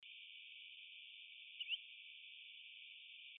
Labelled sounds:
Spotted Redshank (Tringa erythropus)
- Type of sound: flight call
- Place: Lommel, Limburg, Vlaams Gewest, Belgium
- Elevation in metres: 40
- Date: 2015-08-16 09:30
- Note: opname telpost Kristallijn/Maatheide